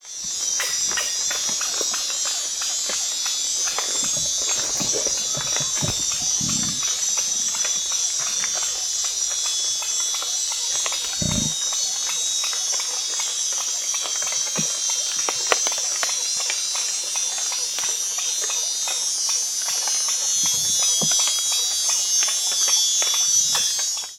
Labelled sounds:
Black Curassow (Crax alector)
- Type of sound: alarm call
- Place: Carbet Toubo, French Guiana
- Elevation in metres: 50
- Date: 2021-12-23 07:30